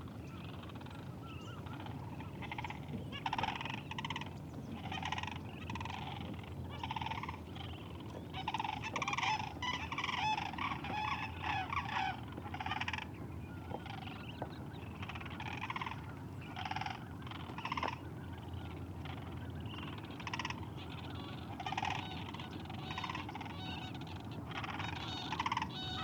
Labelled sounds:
Sandhill Crane (Antigone canadensis)
- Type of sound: call